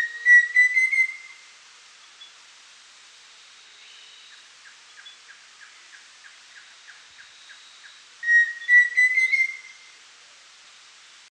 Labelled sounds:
Pheasant Cuckoo (Dromococcyx phasianellus)
- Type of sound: song